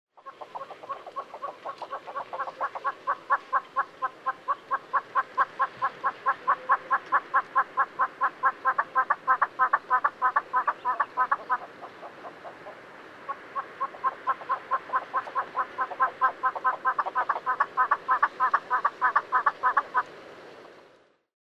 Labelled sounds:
Southern Yellow-billed Hornbill (Tockus leucomelas)
- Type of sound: song